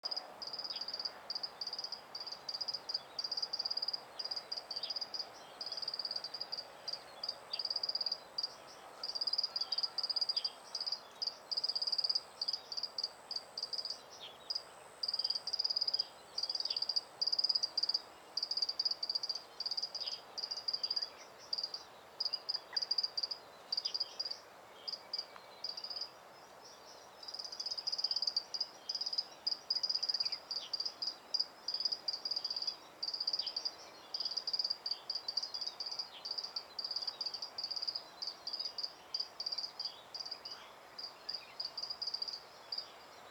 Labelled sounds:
Plain Prinia (Prinia inornata)
- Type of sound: call
- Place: Banqiao District (near Taipei), New Taipei City, Taiwan
- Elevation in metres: 0
- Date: 2019-04-06 07:38